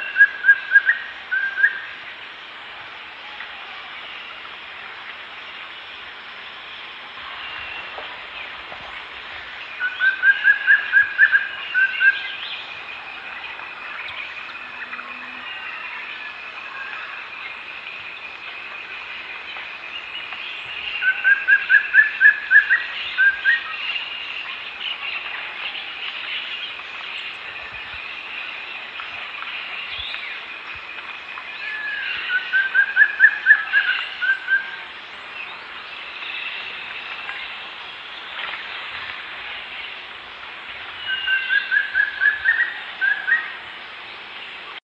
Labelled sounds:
Wing-barred Piprites (Piprites chloris)
- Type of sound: song